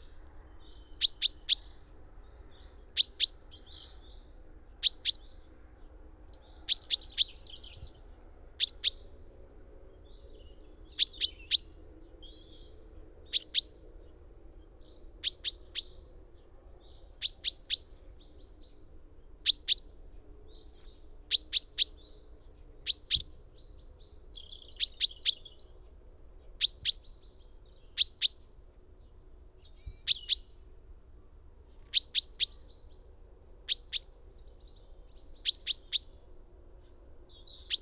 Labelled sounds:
Common Chaffinch (Fringilla coelebs)
- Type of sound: call